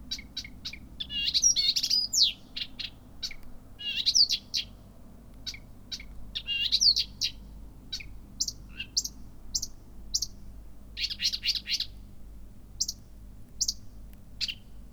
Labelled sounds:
Blyth's Reed Warbler (Acrocephalus dumetorum)